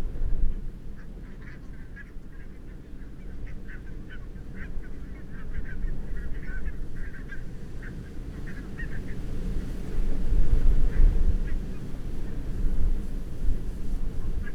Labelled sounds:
Barnacle Goose (Branta leucopsis)